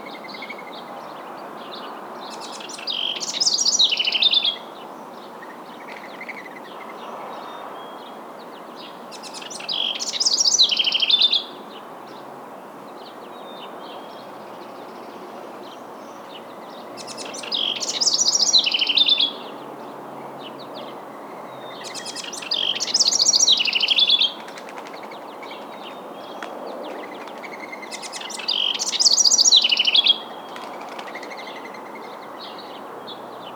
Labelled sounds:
House Wren (Troglodytes aedon)
- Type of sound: call